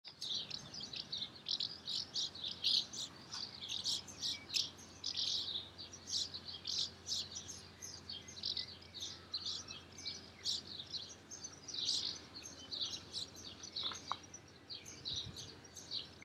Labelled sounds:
Common House Martin (Delichon urbicum)
- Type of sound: song
- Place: Ascona, Locarno, Ticino, Switzerland
- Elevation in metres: 200
- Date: 2017-05-31 09:00